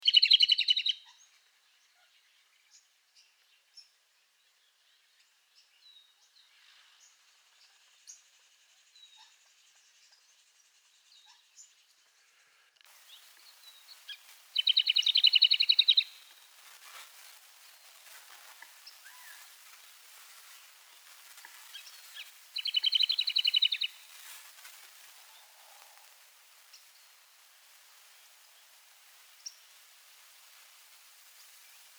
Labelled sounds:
Canyon Towhee (Melozone fusca)
- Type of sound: song
- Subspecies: mesoleuca
- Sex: male
- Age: adult
- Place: Portal, Arizona, United States
- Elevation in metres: 1400
- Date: 2022-07-25 05:54
- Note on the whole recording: song before sunrise, but later than real dawn; initially from 12+ m up in an Arizona Cypress, then from exposed perch on top of a 4 m mesquite, gliding down to the ground at the end, after which a reunion duet faintly after 1:37; interval shortened at 0:12 to remove a partial annotation